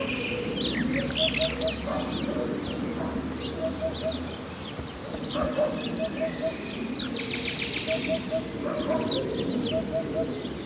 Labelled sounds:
Eurasian Hoopoe (Upupa epops)
- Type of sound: song
- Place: Dedoplis Tskaro, Kakheti, Georgia
- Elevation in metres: 850
- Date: 2023-05-16 12:00